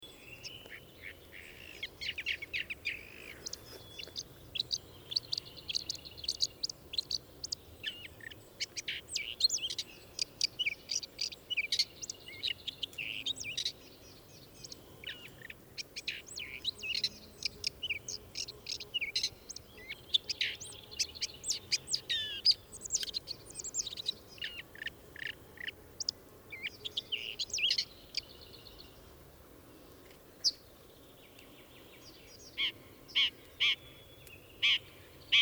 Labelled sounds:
Red-backed Shrike (Lanius collurio)
- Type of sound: mimicry/imitation, song
- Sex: male
- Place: Helgøya, Ringsaker, Hedmark, Norway
- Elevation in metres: 280
- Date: 2021-05-28 13:38
- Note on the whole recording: Dryocopus martius imitation